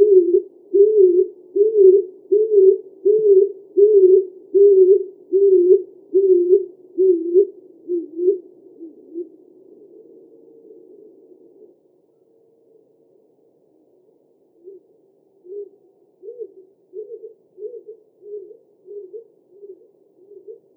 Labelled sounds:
Stock Dove (Columba oenas)
- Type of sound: song